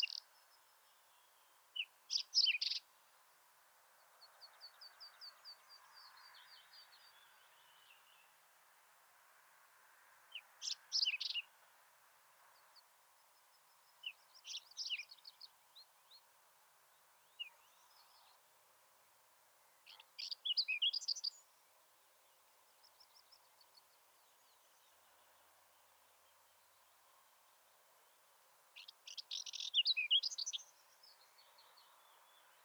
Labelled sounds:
Whinchat (Saxicola rubetra)
- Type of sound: song